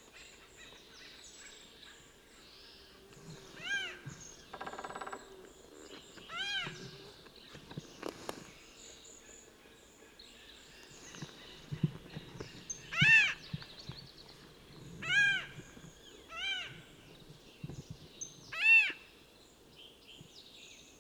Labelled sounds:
Acorn Woodpecker (Melanerpes formicivorus)